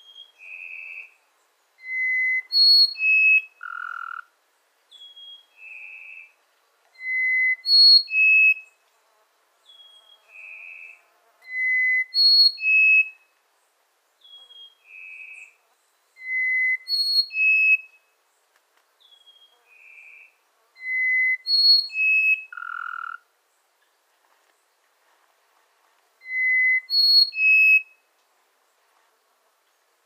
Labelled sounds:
Chestnut-breasted Wren (Cyphorhinus thoracicus)
- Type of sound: song